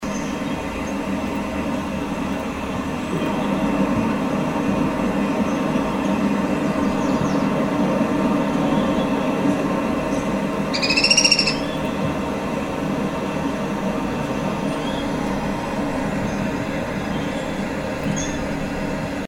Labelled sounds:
Gold-ringed Tanager (Bangsia aureocincta)
- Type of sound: song
- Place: Reserva Natural Mesenia - Paramillo, Colombia
- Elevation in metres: 2100
- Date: 2012-02-14 07:32